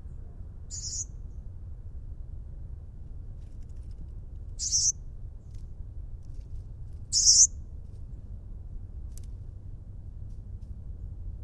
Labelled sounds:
Golden-browed Warbler (Basileuterus belli)
- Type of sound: call